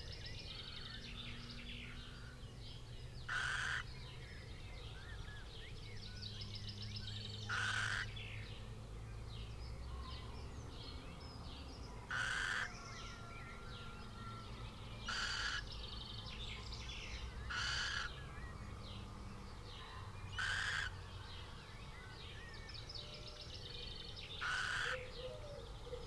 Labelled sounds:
Little Owl (Athene noctua)
- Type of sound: call